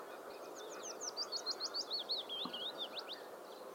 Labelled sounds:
Willow Warbler (Phylloscopus trochilus)
- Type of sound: song
- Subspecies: trochilus
- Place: Lexmond, Vijfheerenlanden, Zuid-Holland, Netherlands
- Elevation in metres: 0
- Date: 2020-04-06 10:30